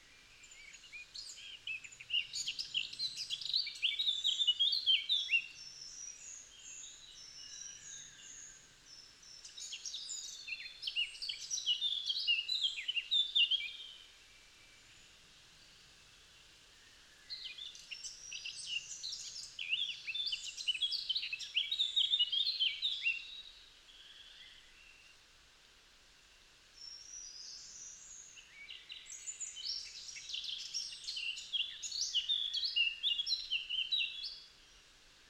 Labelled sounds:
Eurasian Blackcap (Sylvia atricapilla)
- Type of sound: song